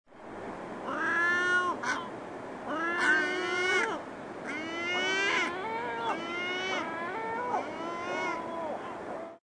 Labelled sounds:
Yellow-legged Gull (Larus michahellis)
- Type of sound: call
- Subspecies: atlantis
- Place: Montaña Clara, Lanzarote, Las Palmas, Canary Islands, Spain
- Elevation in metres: 200
- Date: 2020-01-27 07:00